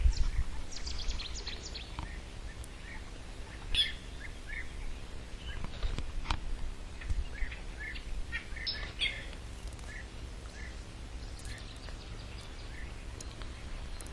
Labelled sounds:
European Bee-eater (Merops apiaster)
- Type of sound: flight call
- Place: Hula Valley Nature Preserve, HaZafon, Israel
- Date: 2011-04-21 10:40